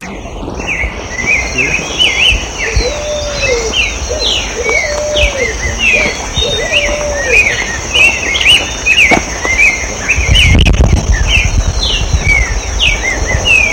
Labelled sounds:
Maranon Pigeon (Patagioenas oenops)
- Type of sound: song
- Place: Balsas, Cajamarca, Peru
- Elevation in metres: 900